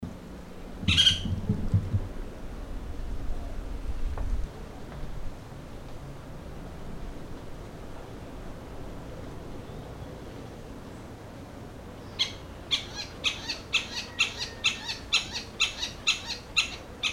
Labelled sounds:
Velasquez's Woodpecker (Melanerpes santacruzi)
- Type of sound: call
- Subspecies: canescens
- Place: West End, Roatan, Bay Islands, Honduras
- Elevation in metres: 10
- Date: 2015-03-22 10:43
- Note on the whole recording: A male about 4m off the ground in a Seagrape tree Coccoloba uvifera about 50 metres from the coast Same bird as in XC269540